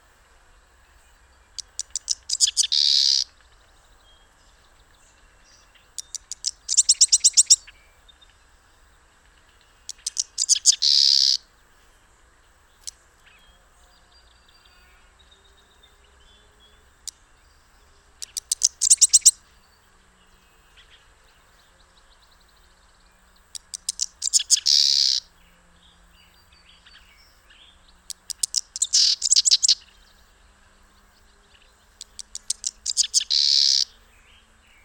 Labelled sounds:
Grass Wren (Cistothorus platensis)
- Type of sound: song